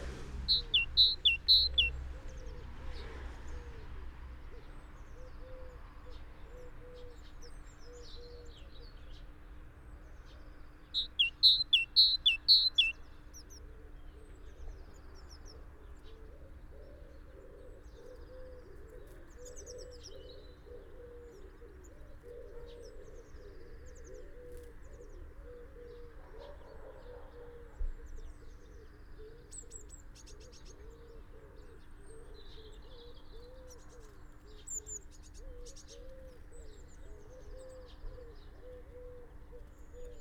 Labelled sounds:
Great Tit (Parus major)